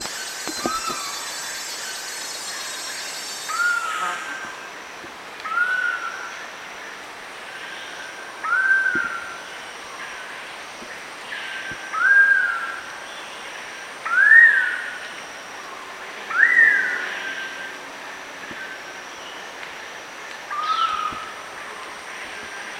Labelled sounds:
Screaming Piha (Lipaugus vociferans)
- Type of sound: call
- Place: Kourou, piste de la Montagne Plomb, French Guiana
- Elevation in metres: 10
- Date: 2018-10-14 14:30